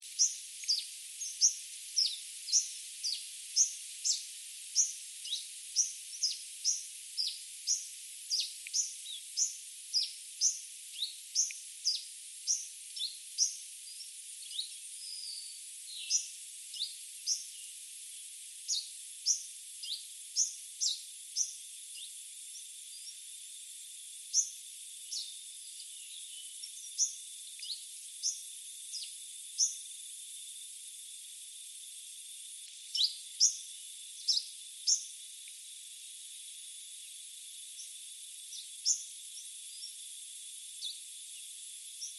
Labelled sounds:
White-tailed Crested Flycatcher (Elminia albonotata)
- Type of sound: song
- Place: Ndundulu, Udzungwa Mts, Iringa Region, Tanzania
- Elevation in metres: 1720
- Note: A few of the notes could resemble a Phylloscopus’ call. A very weak call 'Siou-siou' from the Tanzania weaver can be heard a few times during the sequence